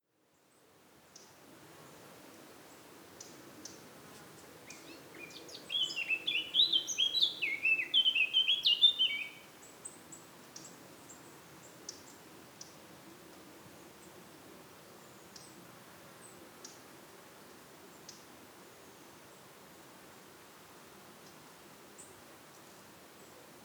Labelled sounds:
Eurasian Blackcap (Sylvia atricapilla)
- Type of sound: call, song
- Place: Naturpark Stromberg-Heuchelberg, Baden-Württemberg, Germany
- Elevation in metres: 340
- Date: 2017-07-14 15:38
- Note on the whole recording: Hidden in dense undergrowth in mixed forest (predominantly Fir trees). High-pass filter 75 Hz 48 dB, 1000 Hz 6 dB